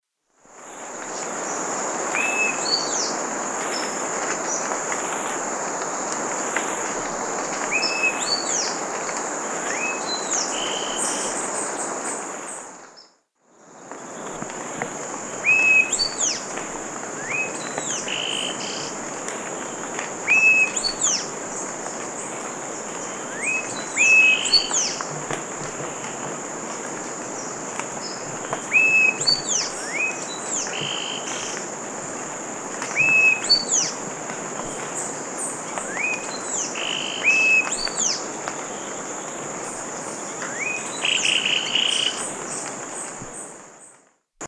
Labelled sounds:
Bronze-green Euphonia (Euphonia mesochrysa)
- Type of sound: song
- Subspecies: mesochrysa
- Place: Napo: km 8 Loreto road, Ecuador
- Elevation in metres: 1250
- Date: 1994-09-25
- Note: Moore et al. 2013: Bird Sounds of Ecuador DVD Before and after playback. Edited